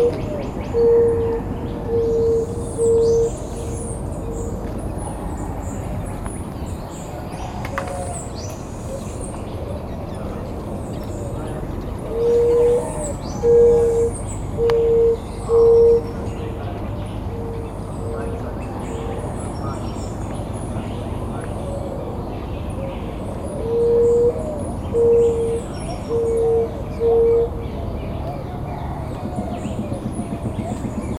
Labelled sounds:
Zenaida Dove (Zenaida aurita)
- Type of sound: song